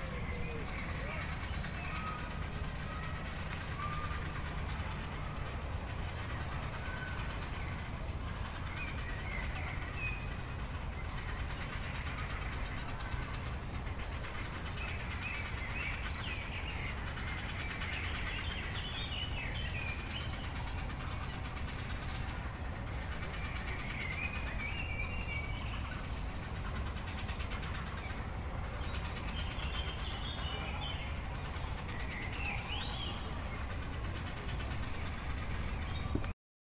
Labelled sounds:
Grey Heron (Ardea cinerea)